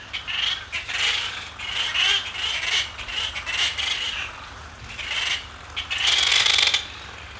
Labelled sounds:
Black Noddy (Anous minutus)
- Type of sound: call
- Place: Coral Sea, Gladstone Regional, Queensland, Australia
- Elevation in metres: 10
- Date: 2023-11-06 20:30